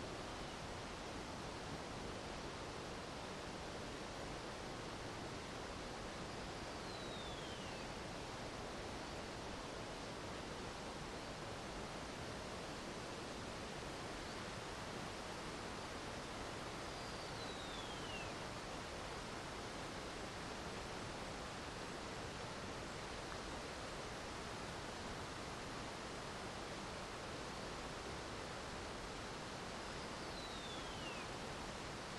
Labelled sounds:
Tawny Fish Owl (Ketupa flavipes)
- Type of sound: call